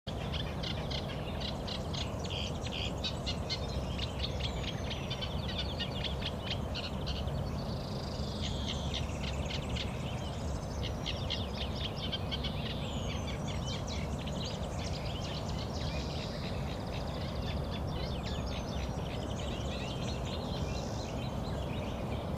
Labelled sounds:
African Reed Warbler (Acrocephalus baeticatus)
- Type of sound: song
- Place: parque del alamillo, sevilla, andalucía, Spain
- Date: 2015-05-13